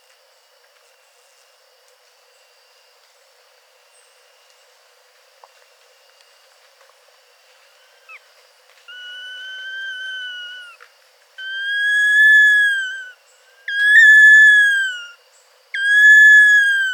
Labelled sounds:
Long-billed Woodcreeper (Nasica longirostris)
- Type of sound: song